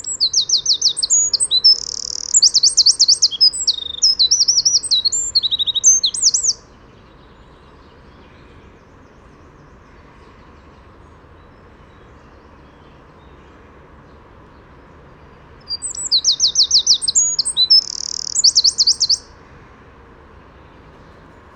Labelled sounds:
Eurasian Wren (Troglodytes troglodytes)
- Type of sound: song